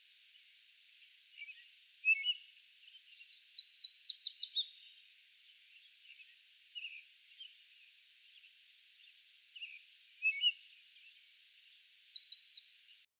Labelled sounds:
American Yellow Warbler (Setophaga aestiva)
- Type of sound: dawn song